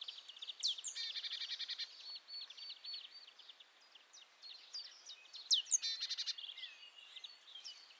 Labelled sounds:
Great Tit (Parus major)
- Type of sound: call
- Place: Théville, Manche, Normandie, France
- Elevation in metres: 70
- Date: 2020-03-30 19:00